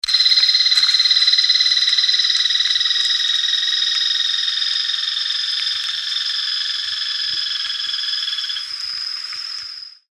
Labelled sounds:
Santa Marta Tapaculo (Scytalopus sanctaemartae)
- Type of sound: song
- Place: Santa Marta Lorenzo road, Magdalena, Colombia
- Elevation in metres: 500
- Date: 1994-01-03 09:45
- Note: ID certainty 100%. (Archiv. tape 24 side B track 20 seq. A)